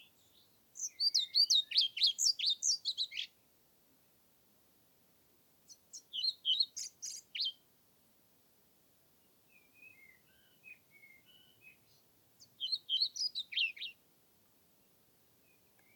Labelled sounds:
European Pied Flycatcher (Ficedula hypoleuca)
- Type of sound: song